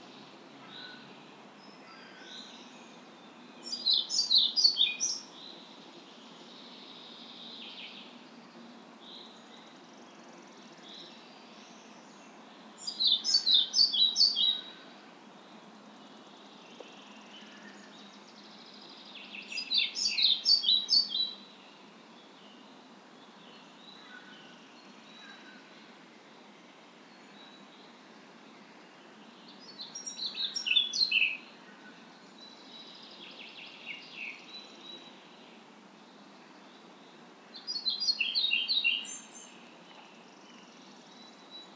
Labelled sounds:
European Pied Flycatcher (Ficedula hypoleuca)
- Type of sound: song